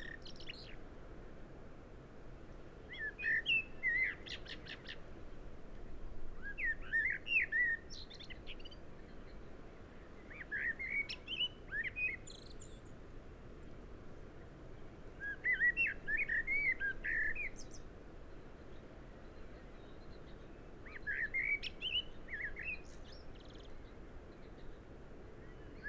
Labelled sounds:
Common Blackbird (Turdus merula)
- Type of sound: song